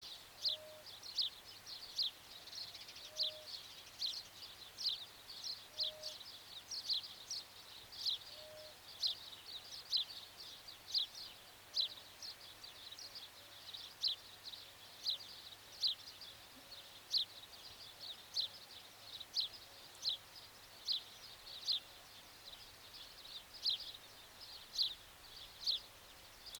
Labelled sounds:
Namaqua Dove (Oena capensis)
- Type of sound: song
- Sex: male
- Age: adult
- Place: Al Sikak, Al Udayd, Eastern Province, Saudi Arabia
- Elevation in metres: 10
- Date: 2021-04-30 08:00